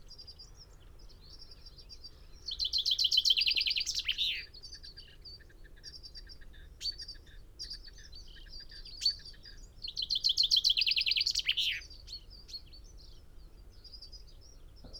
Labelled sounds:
Common Chaffinch (Fringilla coelebs)
- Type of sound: call, song
- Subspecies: coelebs
- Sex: male
- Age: adult
- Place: Ryedale District (near Helperthorpe), North Yorkshire, England, United Kingdom
- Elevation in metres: 80
- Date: 2021-02-27 07:37
- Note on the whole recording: Chaffinch song ... call ... dpa 4060s in parabolic to MixPre3 ... not edited ... background noise